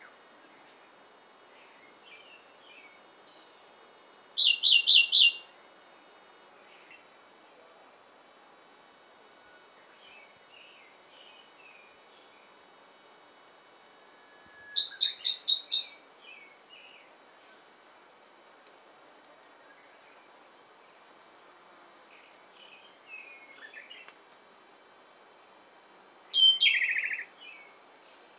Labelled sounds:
Siberian Blue Robin (Larvivora cyane)
- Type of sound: song
- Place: Hadong-gun, Gyeongsangnam-do, South Korea
- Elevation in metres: 1400
- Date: 2020-06-27 8:56